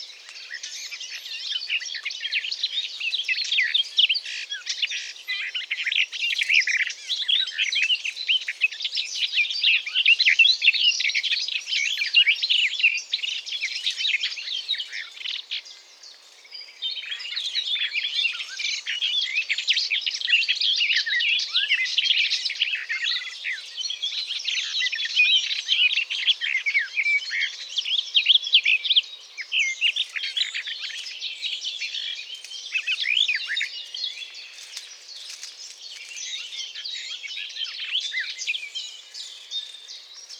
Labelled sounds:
Eurasian Blackcap (Sylvia atricapilla)
- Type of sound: Fast interaction song, Melodious Warbler-like, song
- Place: Ville-d'Avray, Hauts-de-Seine, Île-de-France, France
- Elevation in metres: 130
- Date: 2020-04-22 07:00